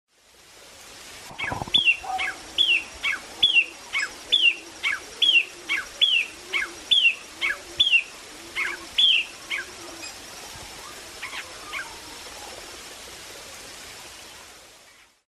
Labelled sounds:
Yellow-tailed Oriole (Icterus mesomelas)
- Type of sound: call, song
- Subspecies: taczanowskii
- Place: El Airo, Espindola, Loja, Ecuador
- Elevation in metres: 1800
- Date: 2013-01-10 16:00